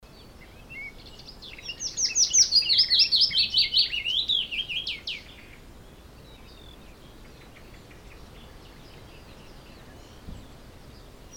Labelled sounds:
Willow Warbler (Phylloscopus trochilus)
- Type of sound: song
- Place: Ryedale District (near West Heslerton), North Yorkshire, England, United Kingdom
- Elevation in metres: 160
- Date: 2011-05-18 06:10